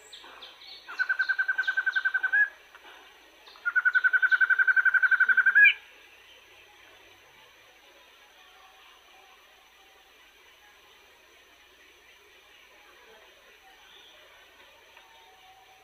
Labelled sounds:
Black-crowned Antshrike (Thamnophilus atrinucha)
- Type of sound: song